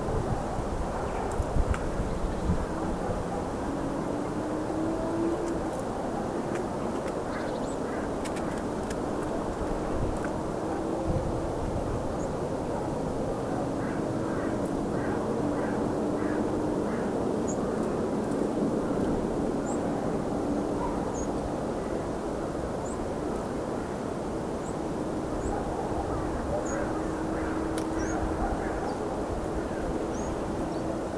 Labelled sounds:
Hawfinch (Coccothraustes coccothraustes)
- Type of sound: quiet song